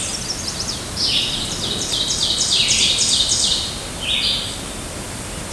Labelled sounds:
Ovenbird (Seiurus aurocapilla)
- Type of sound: song
- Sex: male
- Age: adult
- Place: Marais Des Carouges, Amherst, Les Laurentides, Quebec, Canada
- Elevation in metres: 280
- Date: 2023-07-05 07:53
- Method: in the hand